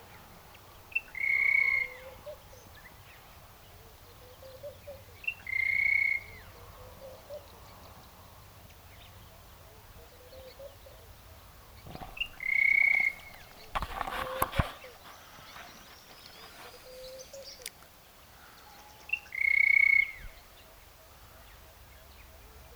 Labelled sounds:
Brubru (Nilaus afer)
- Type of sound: call